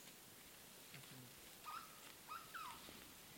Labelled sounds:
Hooded Berryeater (Carpornis cucullata)
- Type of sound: song
- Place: Doutor Pedrinho, Santa Catarina, Brazil
- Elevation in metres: 700
- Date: 2018-07-07 08:30